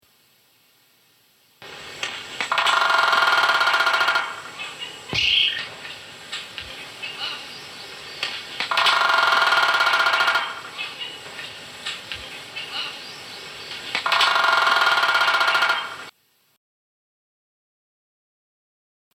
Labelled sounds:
Pale-headed Woodpecker (Gecinulus grantia)
- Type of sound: drumming
- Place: Cat Tien National Park, Cochinchina, Vietnam
- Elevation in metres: 100